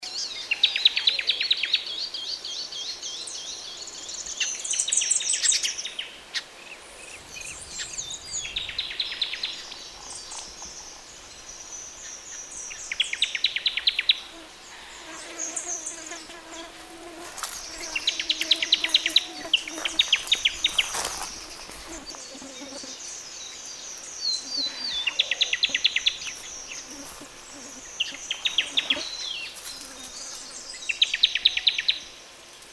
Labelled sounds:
Common Newtonia (Newtonia brunneicauda)
- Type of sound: song
- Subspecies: brunneicauda
- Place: Parc Mosa, Ifaty, Toliara, Madagascar
- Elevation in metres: 20
- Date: 2013-11-28 09:00